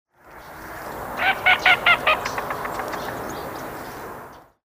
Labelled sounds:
Green-winged Teal (Anas carolinensis)
- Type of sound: call
- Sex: female
- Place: Dairymart Ponds, San Diego County, California, United States
- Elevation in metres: 10
- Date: 2018-11-04 08:52